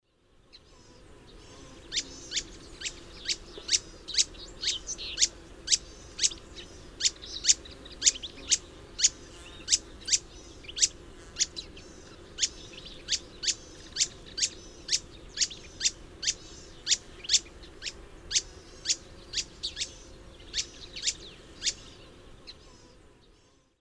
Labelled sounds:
Necklaced Spinetail (Synallaxis stictothorax)
- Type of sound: call
- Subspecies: stictothorax
- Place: Guayas: "Ecuasal", near Salinas, Santa Elena Peninsula, Ecuador
- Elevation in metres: 10